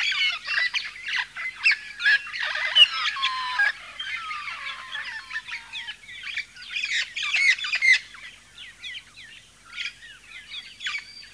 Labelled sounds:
Red-lored Amazon (Amazona autumnalis)
- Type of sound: call